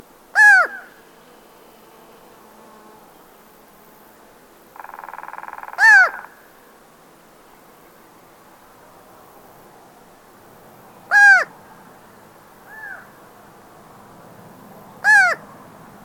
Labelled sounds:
Sinaloa Crow (Corvus sinaloae)
- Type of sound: call
- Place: Alamos, Sonora, Mexico
- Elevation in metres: 400
- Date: 2005-03-25 08:00
- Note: One of several call types